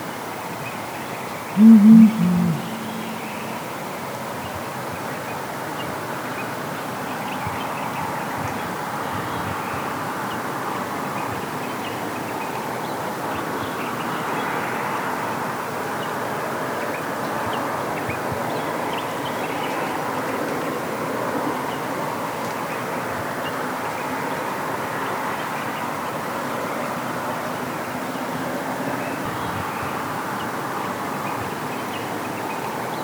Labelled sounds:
Blakiston's Fish Owl (Bubo blakistoni)
- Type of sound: song